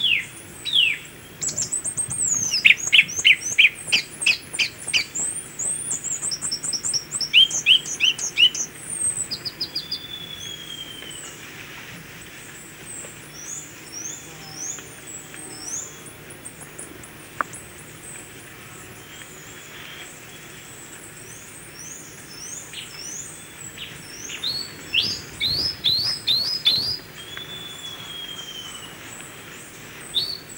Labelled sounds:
White-rimmed Brushfinch (Atlapetes leucopis)
- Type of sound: song